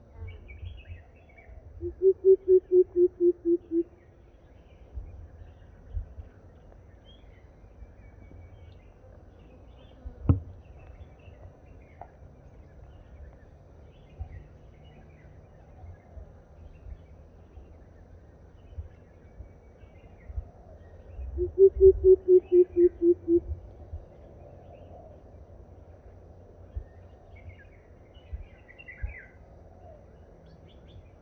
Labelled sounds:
Greater Coucal (Centropus sinensis)
- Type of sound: song
- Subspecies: sinensis
- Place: Ko Tong Ha Yeung, Sai Kung District, New Territories, China
- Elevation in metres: 20
- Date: 2021-04-13 08:00
- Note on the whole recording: Evergreen broadleaf shrubland. 8dB NR, 12dB LP 1kHz